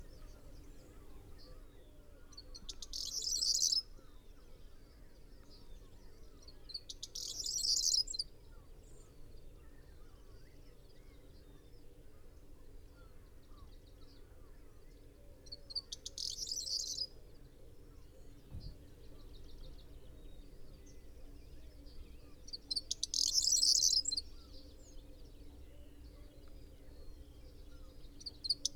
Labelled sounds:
Corn Bunting (Emberiza calandra)
- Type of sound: song
- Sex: male
- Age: adult
- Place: Ryedale District (near West Lutton), North Yorkshire, England, United Kingdom
- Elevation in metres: 100
- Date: 2020-04-05 07:37
- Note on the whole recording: Corn bunting song ... dpa 4060s in parabolic to MixPre3 ... not filtered ... background noise